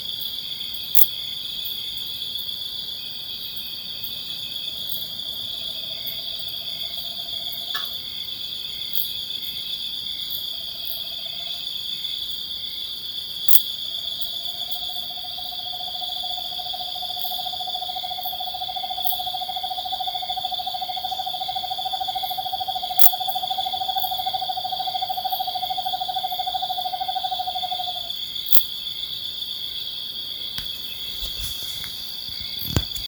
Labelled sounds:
Black-capped Screech Owl (Megascops atricapilla)
- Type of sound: song